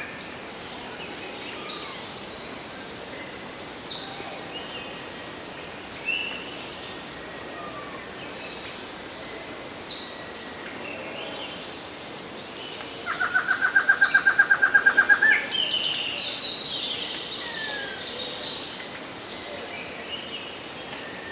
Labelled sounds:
Black-crowned Antshrike (Thamnophilus atrinucha)